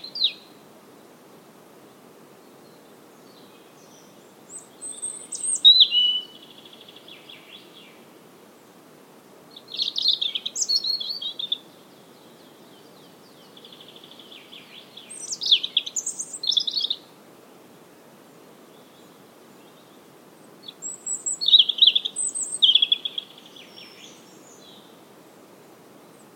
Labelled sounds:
European Robin (Erithacus rubecula)
- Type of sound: song